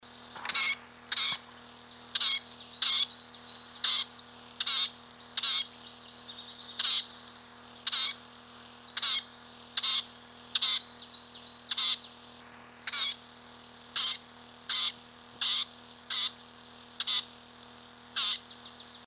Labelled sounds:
Lesser Whitethroat (Curruca curruca)
- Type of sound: alarm call
- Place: Barda, Ekhirit-Bulagatsky District, Irkutskaya oblast', Russian Federation
- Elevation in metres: 500
- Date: 1993-06-27 14:00